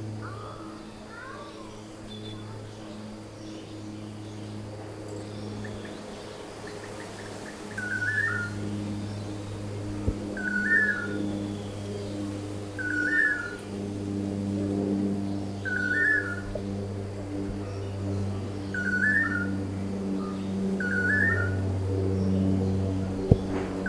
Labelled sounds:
Long-tailed Manakin (Chiroxiphia linearis)
- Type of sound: song